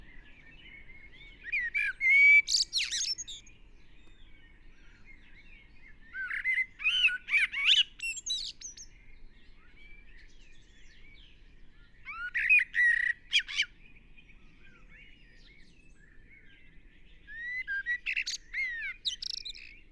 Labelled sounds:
Common Blackbird (Turdus merula)
- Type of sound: song
- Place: Ryedale District (near Helperthorpe), North Yorkshire, England, United Kingdom
- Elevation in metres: 80
- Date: 2014-04-14 05:16